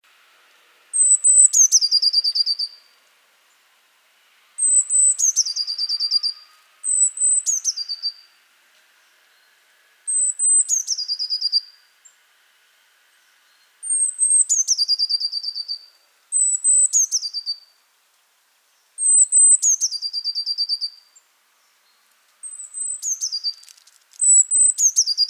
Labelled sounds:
Eurasian Blue Tit (Cyanistes caeruleus)
- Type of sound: song
- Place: D, NW, LEV, Opladen. Imbacher Weg, Garten und Gartenbrachen, Germany
- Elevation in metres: 80
- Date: 2019-12-28 12:55
- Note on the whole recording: Courtship. Two excited birds flying close together from site to site for much more than an hour, often silent for a longer time. One bird (presumably male) shows display with spread wings and tail